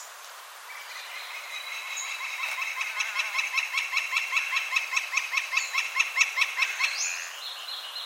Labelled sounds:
Northern Flicker (Colaptes auratus)
- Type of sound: call
- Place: Santa Cruz Island, California, United States
- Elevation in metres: 320
- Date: 2015-03-19 09:30